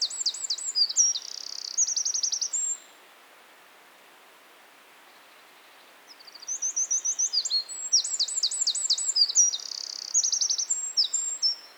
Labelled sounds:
Eurasian Wren (Troglodytes troglodytes)
- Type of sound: song